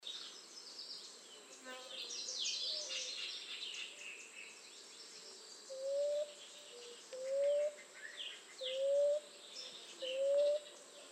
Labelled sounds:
Common Ground Dove (Columbina passerina)
- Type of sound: song
- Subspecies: pallescens
- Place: San Bernardino National Wildlife Refuge, Cochise County, Arizona, United States
- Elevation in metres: 1100
- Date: 2015-06-07 08:29
- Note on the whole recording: singing from medium height in a tall cottonwood